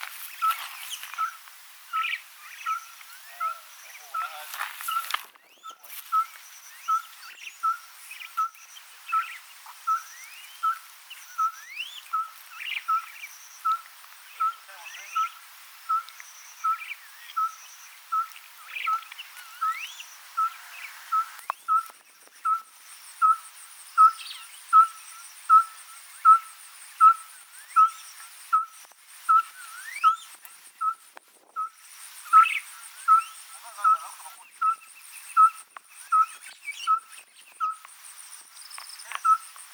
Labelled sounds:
Yellow-fronted Tinkerbird (Pogoniulus chrysoconus)
- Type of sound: call